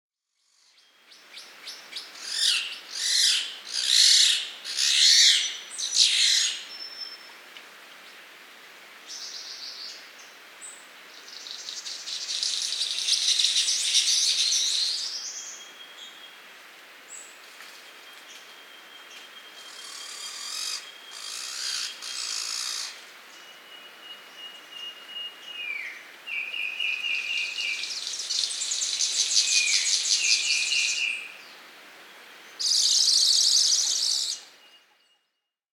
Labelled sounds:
King of Saxony Bird-of-paradise (Pteridophora alberti)
- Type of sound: song
- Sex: male
- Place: Enga Province; Kumul Lodge, Papua New Guinea
- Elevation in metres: 2800
- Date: 2012-07-24 07:30